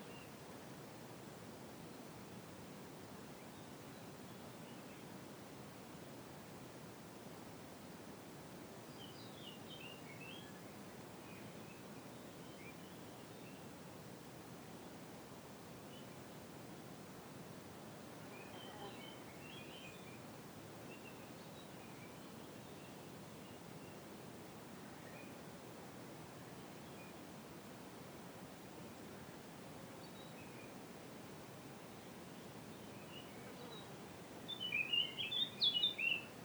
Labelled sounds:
Eurasian Blackcap (Sylvia atricapilla)